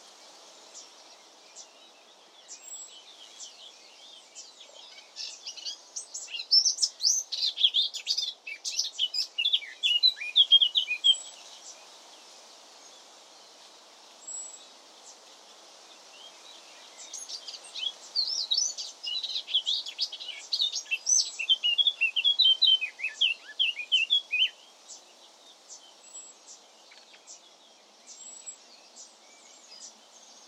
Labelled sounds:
Eurasian Blackcap (Sylvia atricapilla)
- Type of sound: song